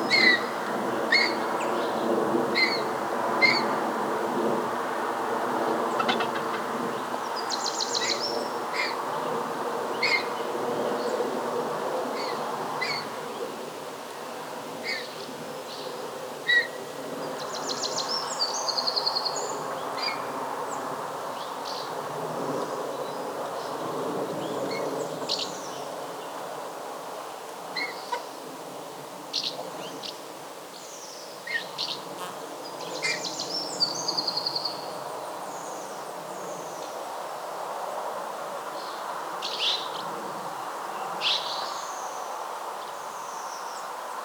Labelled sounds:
Griffon Vulture (Gyps fulvus)